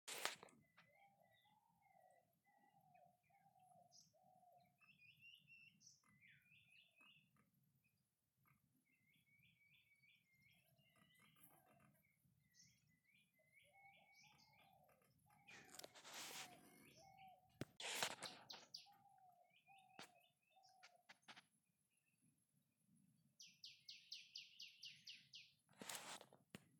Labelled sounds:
Common Woodshrike (Tephrodornis pondicerianus)
- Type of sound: call
- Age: adult
- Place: Bistupur, Bardhaman, West Bengal, India
- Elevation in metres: 90
- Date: 2018-03-04 09:15